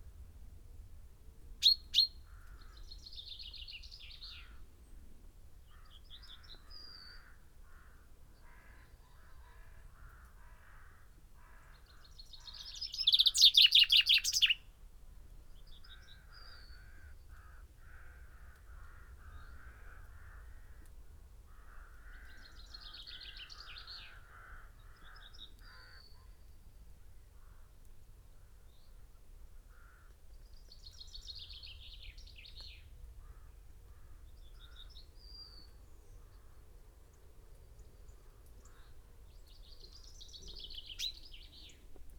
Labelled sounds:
Common Chaffinch (Fringilla coelebs)